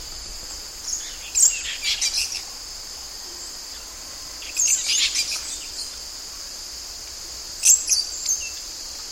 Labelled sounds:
Red-flanked Lorikeet (Hypocharmosyna placentis)
- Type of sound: call, flight call
- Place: Buli Road, East Halmahera, North Maluku, Indonesia
- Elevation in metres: 550
- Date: 2014-09-20 08:30